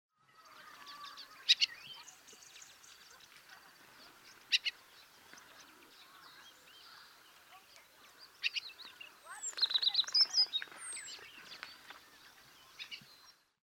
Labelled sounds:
Moorland Chat (Pinarochroa sordida)